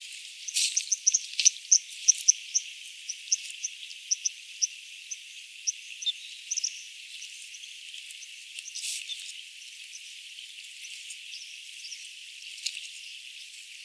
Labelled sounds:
White-throated Dipper (Cinclus cinclus)
- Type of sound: flight call
- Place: Augsburg, Lech km 47, 0--km 50, 4, Germany
- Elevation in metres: 500
- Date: 2013-11-22 08:30